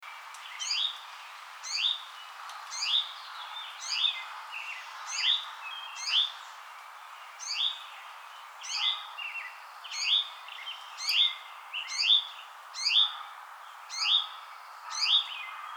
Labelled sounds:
Hutton's Vireo (Vireo huttoni)
- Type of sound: song
- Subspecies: obscurus
- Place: Washington Park Arboretum, Seattle, King County, Washington, United States
- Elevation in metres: 40
- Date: 2015-06-20 10:41